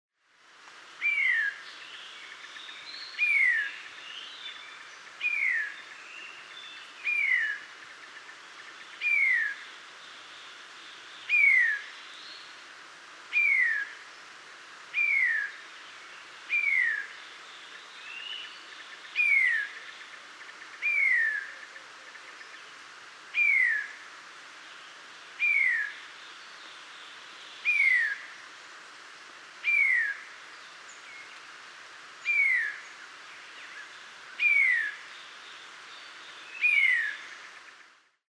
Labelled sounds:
White-chested Alethe (Chamaetylas fuelleborni)
- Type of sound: call
- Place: Magamba forest reserve, Tanga, Tanzania
- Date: 2019-11-02 06:30